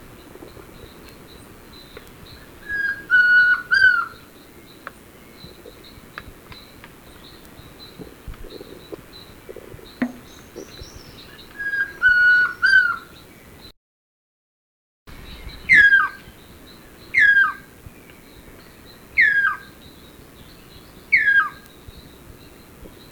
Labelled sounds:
Chestnut-crowned Antpitta (Grallaria ruficapilla)